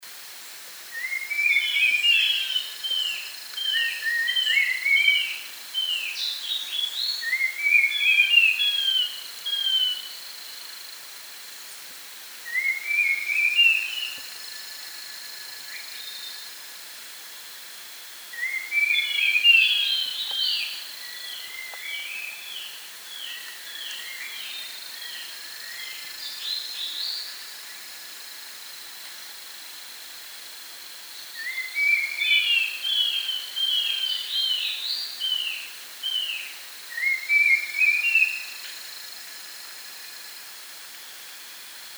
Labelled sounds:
Sulawesi Babbler (Pellorneum celebense)
- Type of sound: call, song
- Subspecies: rufofuscum
- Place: Pos2-3 Route to Mekongga, Wawo, North Kolaka Regency, South East Sulawesi, Indonesia
- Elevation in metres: 1200
- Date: 2018-09-17 07:37